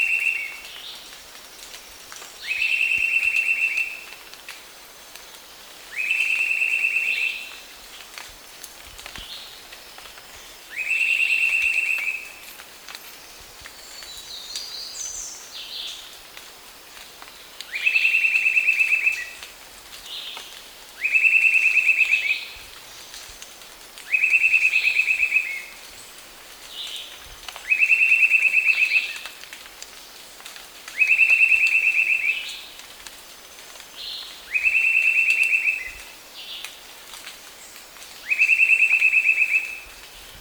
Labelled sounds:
Grey-hooded Attila (Attila rufus)
- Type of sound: song